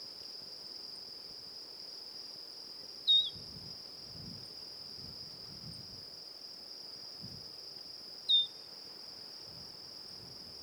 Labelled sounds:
Tropeiro Seedeater (Sporophila beltoni)
- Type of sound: call
- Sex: male
- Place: Tibagi, Paraná, Brazil
- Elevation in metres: 1100
- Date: 2019-01-26 11:00